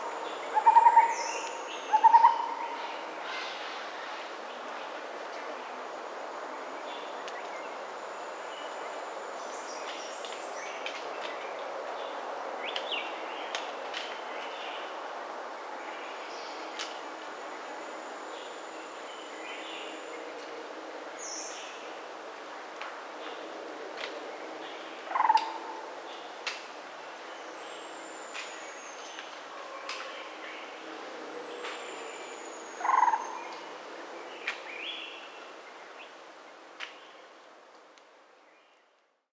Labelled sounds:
Lineated Barbet (Psilopogon lineatus)